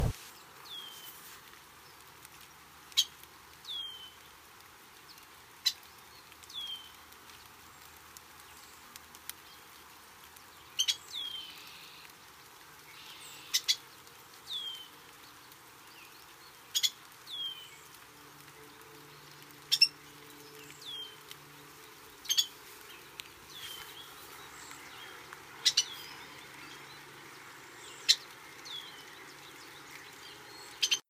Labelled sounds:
Virginia Rail (Rallus limicola)
- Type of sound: call
- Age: juvenile
- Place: Massachusetts (near Lynnfield), Essex County, Massachusetts, United States
- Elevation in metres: 20
- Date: 2017-07-27 09:30
- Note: Cleaned in Audacity. Habitat of wetlands with shrubs and small trees, Lynnfield Marsh IBA. Known Virginia Rail breeding area